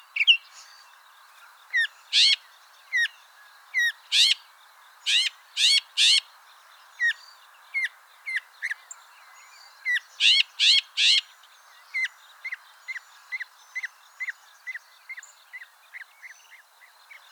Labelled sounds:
Northern Mockingbird (Mimus polyglottos)
- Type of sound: imitation, song, mimicry/imitation
- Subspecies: polyglottos
- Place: San Pablo Etla, San Pablo Etla, Oaxaca, Mexico
- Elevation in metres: 1800
- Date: 2022-06-14 09:01